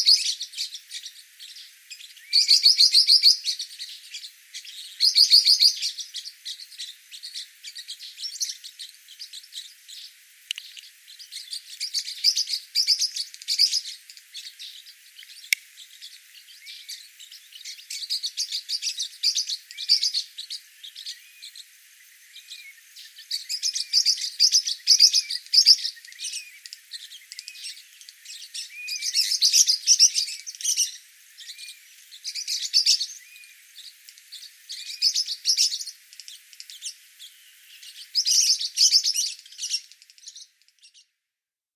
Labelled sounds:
Cobalt-rumped Parrotlet (Forpus xanthopterygius)
- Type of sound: call